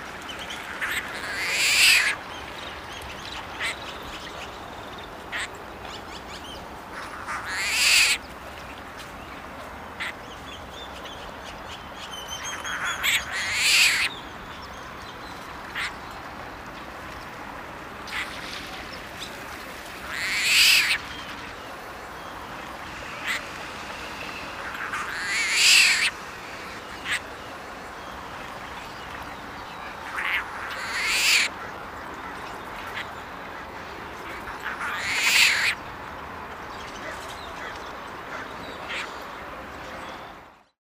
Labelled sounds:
Tricolored Blackbird (Agelaius tricolor)
- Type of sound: song